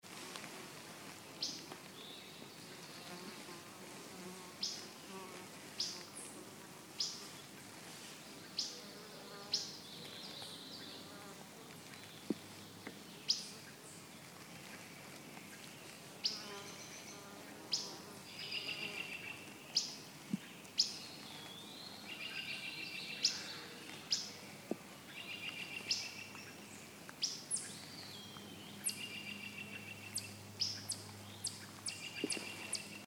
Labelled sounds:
Least Flycatcher (Empidonax minimus)
- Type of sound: alarm call, call
- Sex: male
- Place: Hector (near Burdett), Schuyler County, New York, United States
- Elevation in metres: 550
- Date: 2020-05-22 13:00